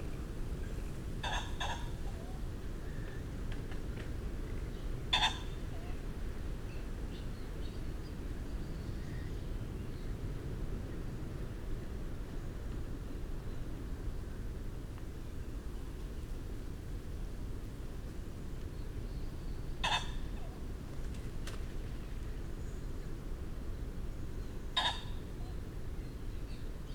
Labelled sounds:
Common Pheasant (Phasianus colchicus)
- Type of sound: call